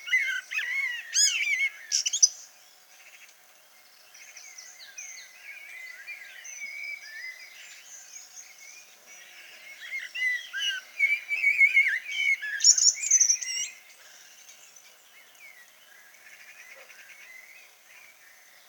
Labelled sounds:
Common Blackbird (Turdus merula)
- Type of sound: song